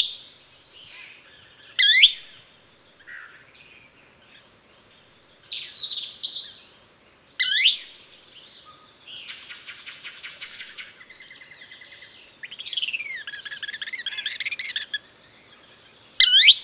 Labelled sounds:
Thick-billed Kingbird (Tyrannus crassirostris)
- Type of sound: call